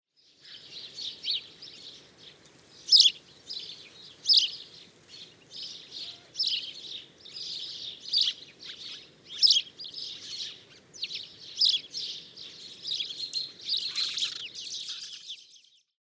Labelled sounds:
House Sparrow (Passer domesticus)
- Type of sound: call
- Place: Saint-Froult, Charente-Maritime, Nouvelle-Aquitaine, France
- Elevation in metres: 0
- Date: 2024-04-06 14:50